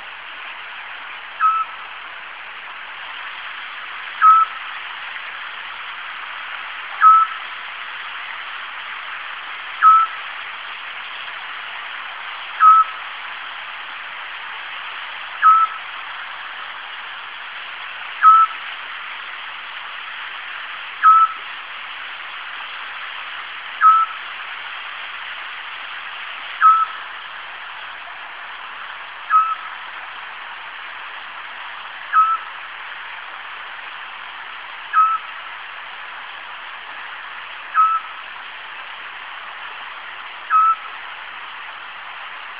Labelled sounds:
Eurasian Scops Owl (Otus scops)
- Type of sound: song